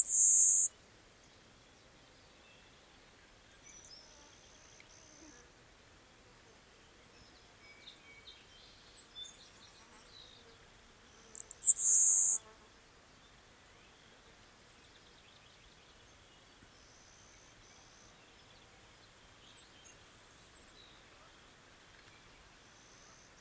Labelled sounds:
LeConte's Sparrow (Ammospiza leconteii)
- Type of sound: song